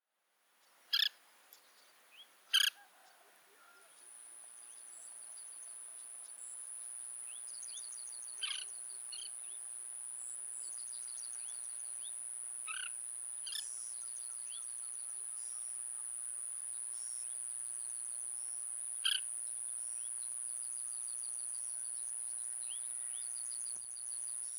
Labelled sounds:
Oriental Pratincole (Glareola maldivarum)
- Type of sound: call
- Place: Nong Khamsen wetland, Vientiane Prefecture, Laos
- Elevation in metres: 170
- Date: 2023-05-13 06:45